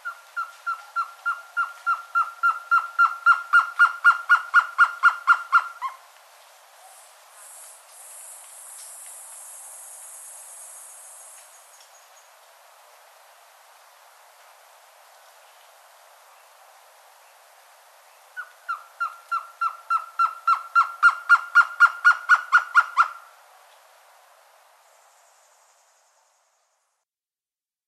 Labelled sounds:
Surucua Trogon (Trogon surrucura)
- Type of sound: song